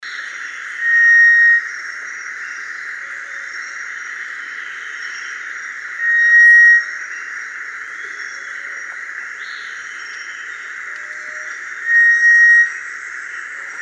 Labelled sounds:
Cinereous Tinamou (Crypturellus cinereus)
- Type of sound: song
- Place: Peperpot, Commewijne, Suriname
- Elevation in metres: 10
- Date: 2019-08-09 06:56